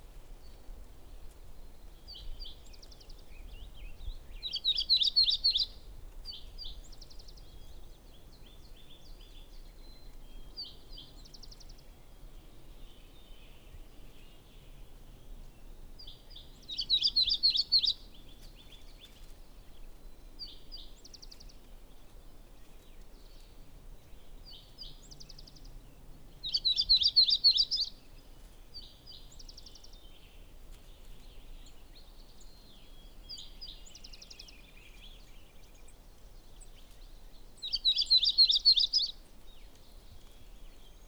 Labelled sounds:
Audubon's Warbler (Setophaga auduboni)
- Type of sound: song